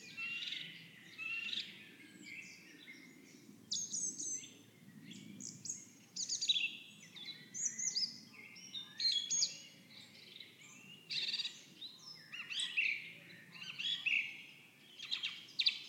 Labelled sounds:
Song Thrush (Turdus philomelos)
- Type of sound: song